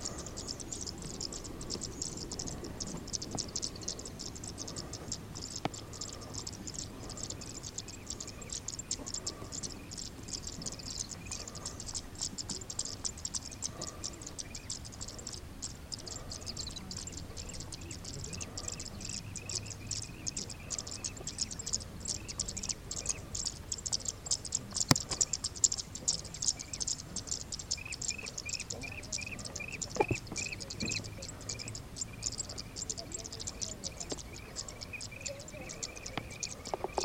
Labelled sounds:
Madagascar Cisticola (Cisticola cherina)